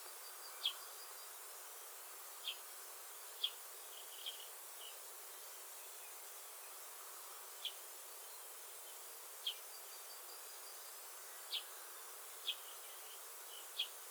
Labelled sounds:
Eurasian Tree Sparrow (Passer montanus)